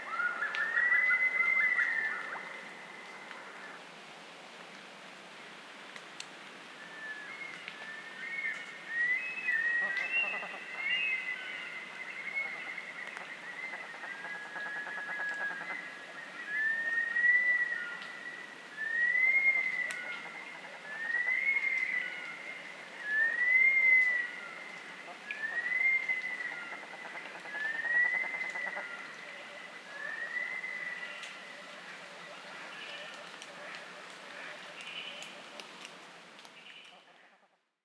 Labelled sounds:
Bush Stone-curlew (Burhinus grallarius)
- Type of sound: song